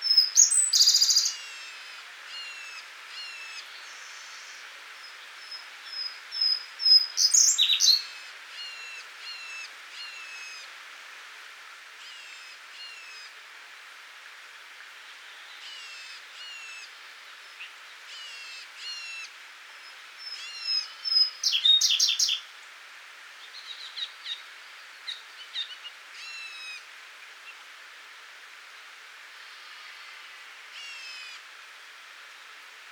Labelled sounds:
Indian Blue Robin (Larvivora brunnea)
- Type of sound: song